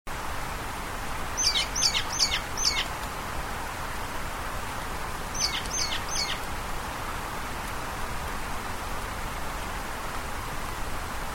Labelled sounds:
Great Thrush (Turdus fuscater)
- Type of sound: call
- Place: La Libertad, Cañar, Ecuador
- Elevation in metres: 3000
- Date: 2002-08-13 15:30